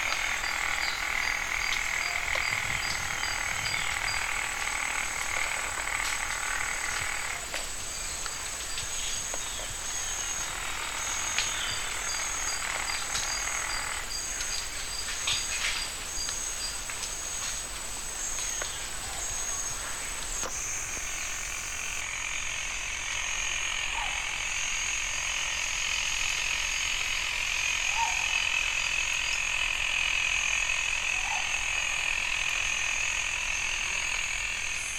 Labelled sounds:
Cinnamon-rumped Foliage-gleaner (Philydor pyrrhodes)
- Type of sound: rattle